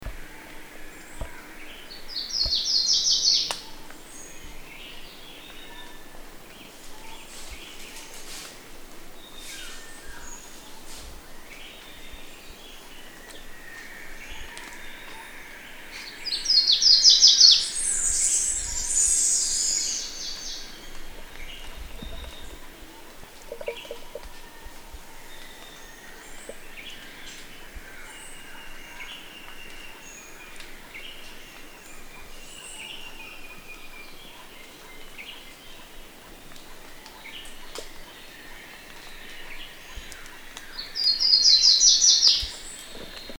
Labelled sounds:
Slate-throated Whitestart (Myioborus miniatus)
- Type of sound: song
- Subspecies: intermedius
- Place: track to peak nr Quetzal camp, El Triunfo, Mexico
- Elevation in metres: 1850
- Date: 2015-03-14 07:03